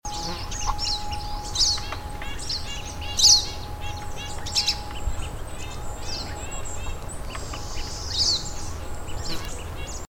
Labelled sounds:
Pine Siskin (Spinus pinus)
- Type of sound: call
- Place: Rocky Point Bird Observatory, Metchosin, Vancouver Island, BC, Canada
- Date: 2012-07-24 08:00